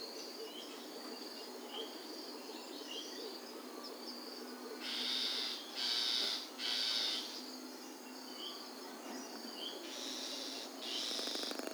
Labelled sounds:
Northern Fiscal (Lanius humeralis)